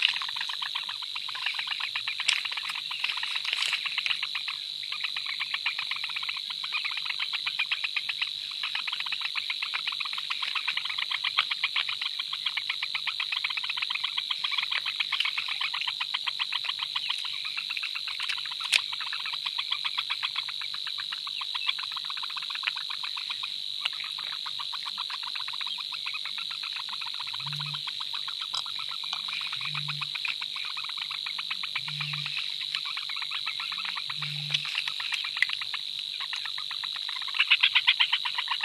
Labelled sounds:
Eurasian Bittern (Botaurus stellaris)
- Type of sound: begging call